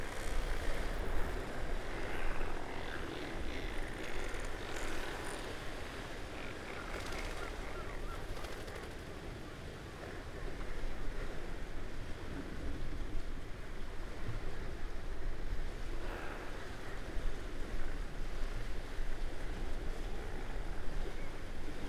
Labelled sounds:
Razorbill (Alca torda)
- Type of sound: call
- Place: Marloes and St. Brides, Pembrokeshire, Wales, United Kingdom
- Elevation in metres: 10
- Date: 2016-05-16 17:47